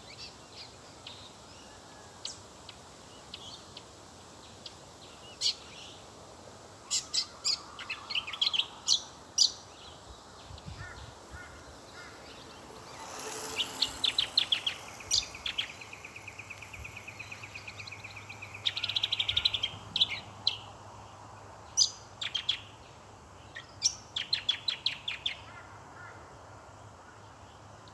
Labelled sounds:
Brown Honeyeater (Lichmera indistincta)
- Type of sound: song